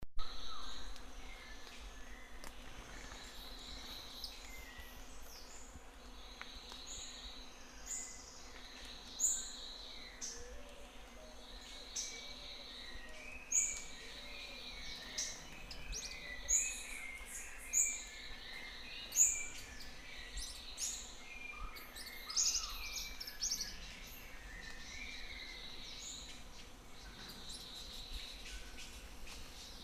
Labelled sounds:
Sao Paulo Tyrannulet (Phylloscartes paulista)
- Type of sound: call, song
- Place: Intervales State Park. Residential area, Brazil
- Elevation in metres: 850
- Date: 2013-12-27 17:30